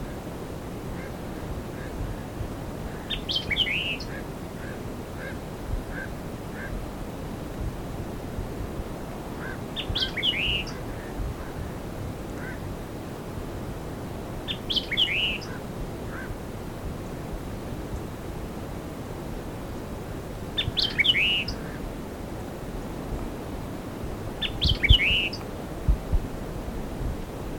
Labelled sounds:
White-eyed Vireo (Vireo griseus)
- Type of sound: song